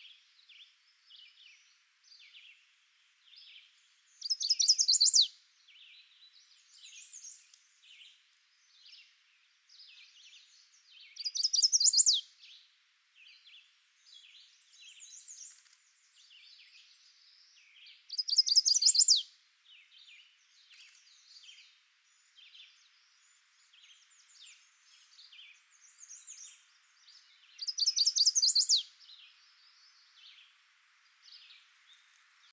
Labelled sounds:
Chestnut-sided Warbler (Setophaga pensylvanica)
- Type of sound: song